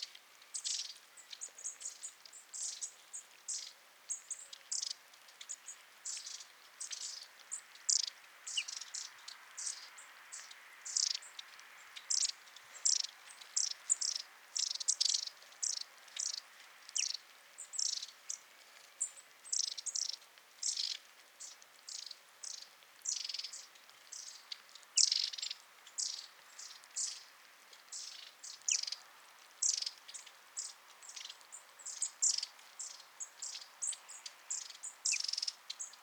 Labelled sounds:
Long-tailed Tit (Aegithalos caudatus)
- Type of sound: call